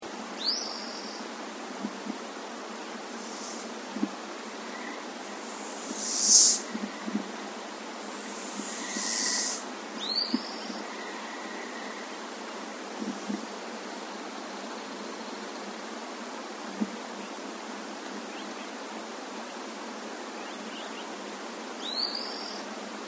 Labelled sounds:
Golden-browed Chat-Tyrant (Silvicultrix pulchella)
- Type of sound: song?
- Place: Old rd Cochabamba - V. Tunari, Camp 2; Carrasco NP, Cochabamba 2000 -, Bolivia
- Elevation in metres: 2500
- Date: 1996-07-13 6:45